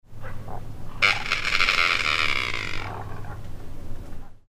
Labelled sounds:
Anhinga (Anhinga anhinga)
- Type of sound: call
- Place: Naples, Collier County, Florida, United States
- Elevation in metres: 0
- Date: 2022-02-27 14:42